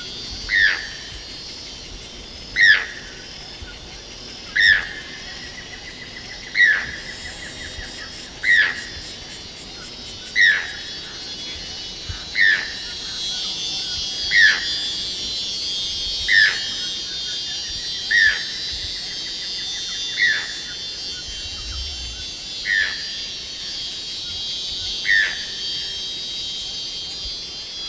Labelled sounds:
Channel-billed Toucan (Ramphastos vitellinus)
- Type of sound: call
- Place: Noel Kempff Mercado National Park, Los Fierros, Bolivia
- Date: 2002-10-30